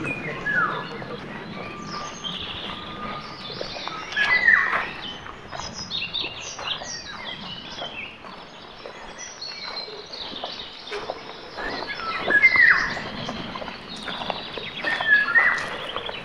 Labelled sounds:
Eurasian Golden Oriole (Oriolus oriolus)
- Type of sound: song
- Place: Boxtel, Boxtel, Noord-Brabant, Netherlands
- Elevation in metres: 10
- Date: 2019-05-25 15:00